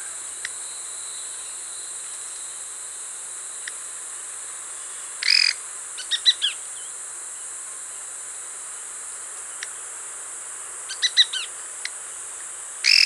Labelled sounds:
White-whiskered Spinetail (Synallaxis candei)
- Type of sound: song